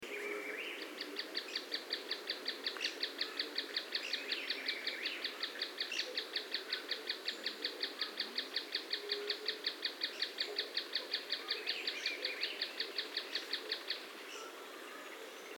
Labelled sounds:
Mouse-colored Tapaculo (Scytalopus speluncae)
- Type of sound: song
- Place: Pedra de Baú, Campos do Jordao, SP, Brazil
- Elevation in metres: 1700
- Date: 2010-08-25 06:11
- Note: Bird not seen, interesting yet unknown 'brieuw' call -any idea?